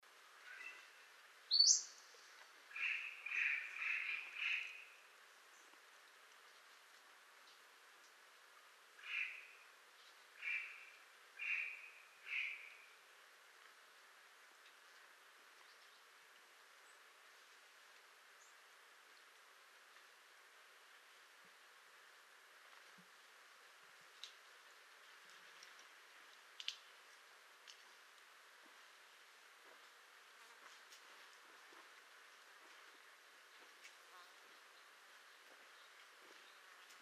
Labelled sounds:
Pacific-slope Flycatcher (Empidonax difficilis)
- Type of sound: call
- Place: Minas Nuevas, Álamos, Sonora, Mexico
- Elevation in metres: 500
- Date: 2014-12-22 10:42
- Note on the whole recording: male position-note, female position-note by same bird; Arroyo Aquamarina; wintering bird; presumed nominate